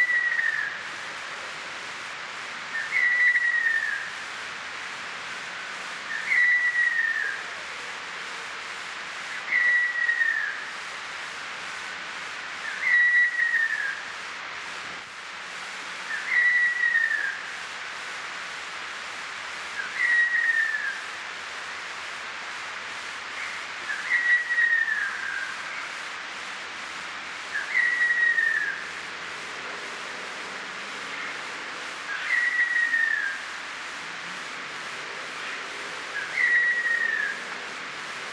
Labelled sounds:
Cinnamon Attila (Attila cinnamomeus)
- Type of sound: call